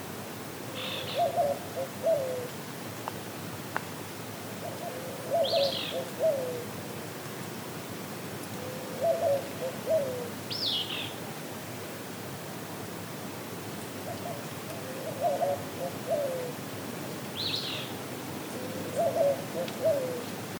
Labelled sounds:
Caribbean Elaenia (Elaenia martinica)
- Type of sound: song